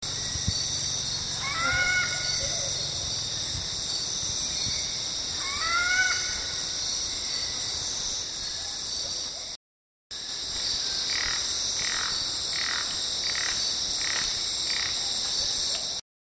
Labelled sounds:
Guianan Toucanet (Selenidera piperivora)
- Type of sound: call, drumming, song
- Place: piton de l'Armontabo, French Guiana
- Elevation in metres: 150
- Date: 2006-11-19 14:30